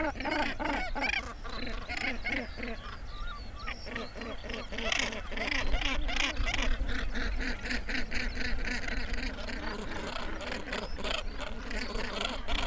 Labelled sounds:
Northern Gannet (Morus bassanus)